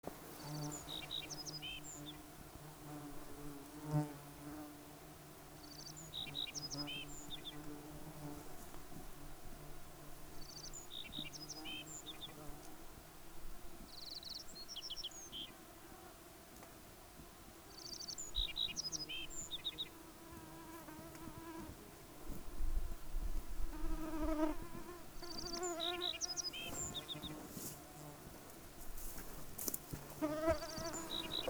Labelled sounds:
Little Bunting (Emberiza pusilla)
- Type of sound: song
- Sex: male
- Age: adult
- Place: Momskiy Natsional'nyy Ulus, Sakha Republic, Russian Federation
- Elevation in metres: 440
- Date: 2021-06-14 10:00